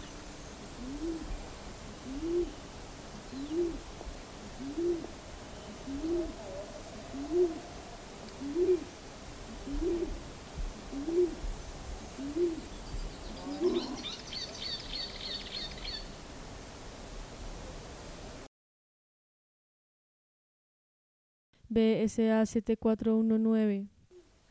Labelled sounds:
Band-tailed Pigeon (Patagioenas fasciata)